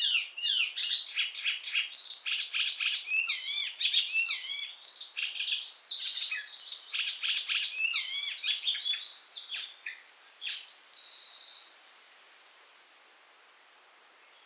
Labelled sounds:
Icterine Warbler (Hippolais icterina)